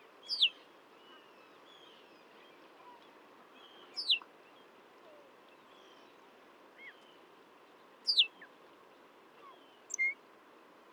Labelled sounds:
Lapland Longspur (Calcarius lapponicus)